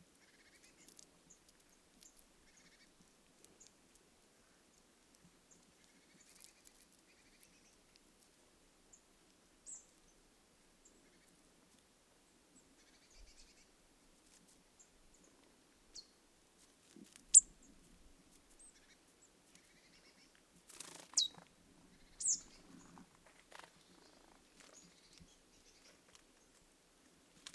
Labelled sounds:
Marsh Tit (Poecile palustris)
- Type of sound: call